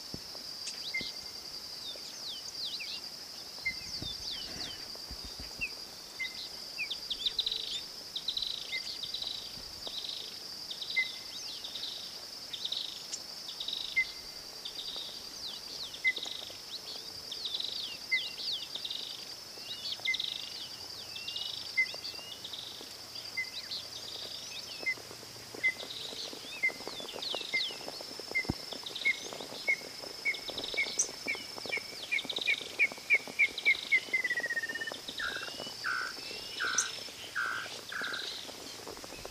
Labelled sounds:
Small-billed Tinamou (Crypturellus parvirostris)
- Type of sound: song
- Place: Juiz de Fora, Minas Gerais, Brazil
- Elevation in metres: 700
- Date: 2013-12-22 07:30